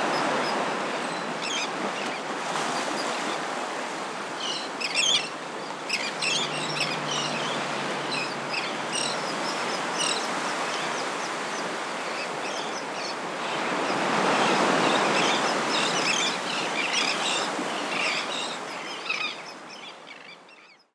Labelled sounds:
Elegant Tern (Thalasseus elegans)
- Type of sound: call